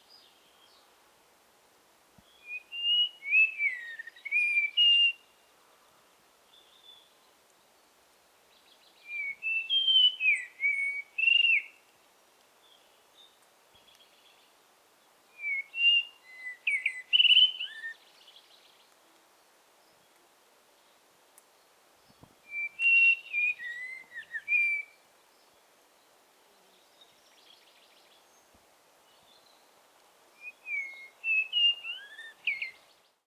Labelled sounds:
White-throated Rock Thrush (Monticola gularis)
- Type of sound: song